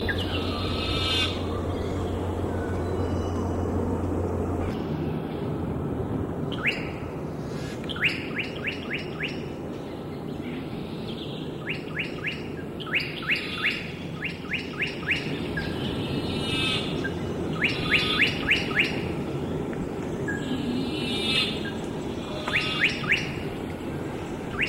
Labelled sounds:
Shining Flycatcher (Myiagra alecto)
- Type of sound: song
- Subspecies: chalybeocephala
- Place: Amamapare, Freeport, Papua, Indonesia
- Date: 2002-04-19 07:53